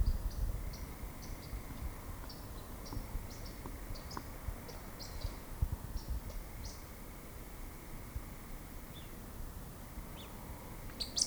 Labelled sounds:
Eurasian Woodcock (Scolopax rusticola)